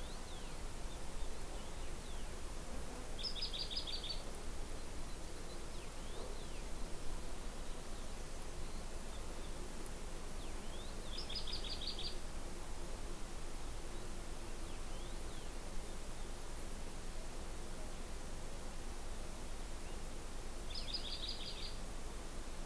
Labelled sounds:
Dusky Warbler (Phylloscopus fuscatus)
- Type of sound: song